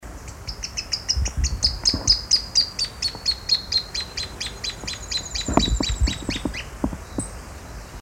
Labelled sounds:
Spot-breasted Thornbird (Phacellodomus maculipectus)
- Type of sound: song
- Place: Chuquisaca: Cerro Palmarcito, Bolivia
- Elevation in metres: 2450
- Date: 1995-03-14
- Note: Arid and deciduous scrub and small groves. Ref.: NK CVIB 603-607